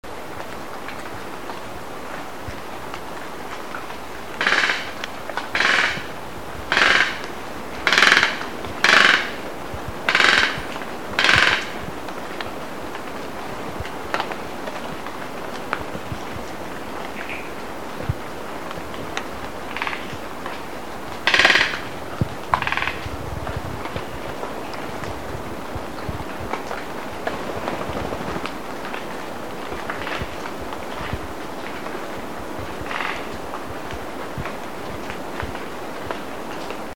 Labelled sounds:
Black-billed Mountain Toucan (Andigena nigrirostris)
- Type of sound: bill clapping
- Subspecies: spilorhynchus
- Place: Hito Jesus, Cordillera del Condor, Cajamarca, Peru
- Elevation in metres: 2200
- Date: 2006-05-02 15:00